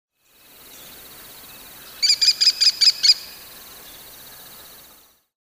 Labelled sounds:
American Kestrel (Falco sparverius)
- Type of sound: flight call
- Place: Attwater Prairie Chicken NWR, Colorado County, Texas, United States
- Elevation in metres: 60
- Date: 2018-02-18 07:39